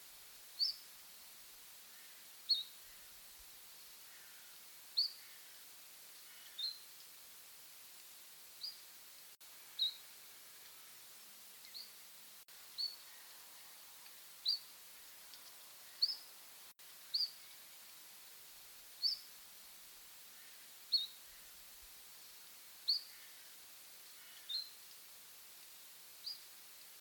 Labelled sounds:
Common Chiffchaff (Phylloscopus collybita)
- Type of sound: call
- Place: Pléhédel, Côtes-d'Armor, Bretagne, France
- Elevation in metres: 90
- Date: 2023-09-01 09:30